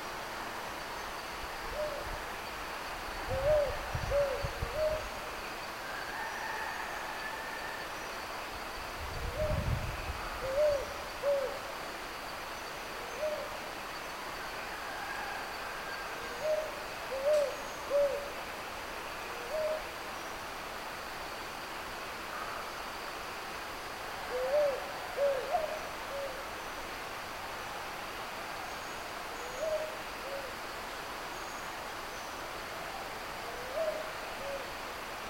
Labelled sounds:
Mindanao Hawk-Owl (Ninox spilocephala)
- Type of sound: song